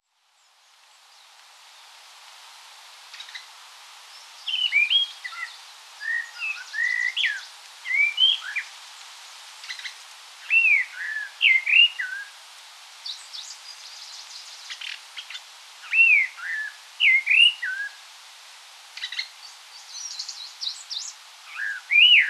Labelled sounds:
Chinese Thrush (Turdus mupinensis)
- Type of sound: song
- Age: adult
- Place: 西灵山(West Lingshan), Hebei, China
- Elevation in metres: 1650
- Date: 2023-07-02 08:03
- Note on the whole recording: one of several birds singing in short broad-leaf forest under the mountian ridge